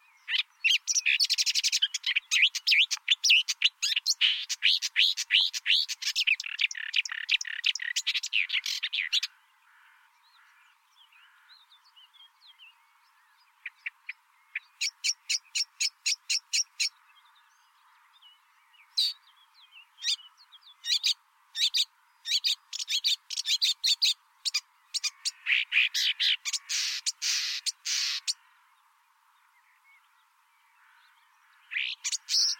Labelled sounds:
Marsh Warbler (Acrocephalus palustris)
- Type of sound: song